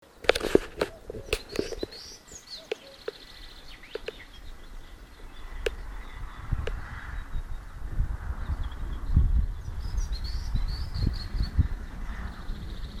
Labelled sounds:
Semicollared Flycatcher (Ficedula semitorquata)
- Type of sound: song
- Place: Municipality of Surdulica (near Vlasina Rid), Pčinjski Okrug, Serbia
- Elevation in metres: 1200
- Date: 2016-05-23 12:00